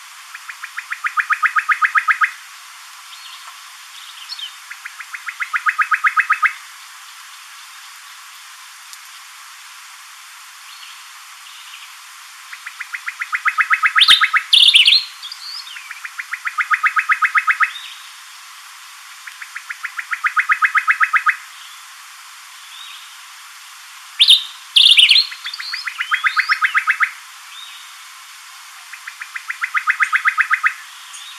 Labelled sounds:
Olive Bushshrike (Chlorophoneus olivaceus)
- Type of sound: song
- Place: Bathurst, Eastern Cape, South Africa
- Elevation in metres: 240
- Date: 2015-05-16 11:55